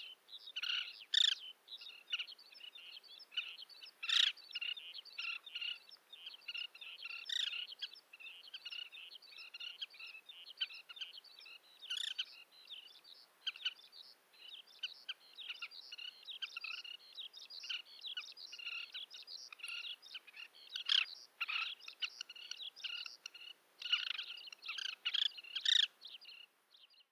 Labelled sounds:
Oriental Pratincole (Glareola maldivarum)
- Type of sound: alarm call